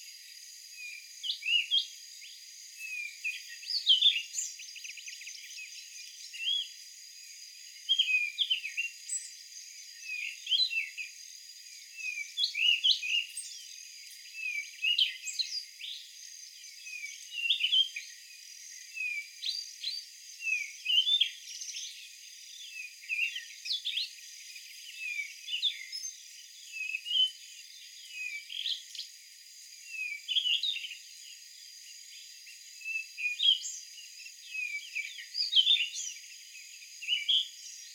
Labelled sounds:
Cape Robin-Chat (Cossypha caffra)
- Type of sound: call